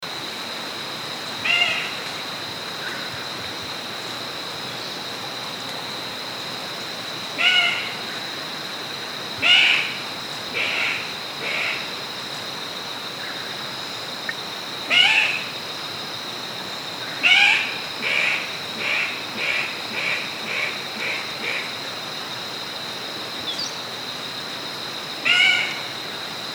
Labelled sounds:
Violet Crow (Corvus violaceus)
- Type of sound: call
- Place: Seram: Trans-Seram Highway, just below pass towards Ambon, Indonesia
- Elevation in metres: 1100
- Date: 2012-08-26 08:05
- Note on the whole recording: Several birds in the canopy, occasionally calling. Same birds as on XC127399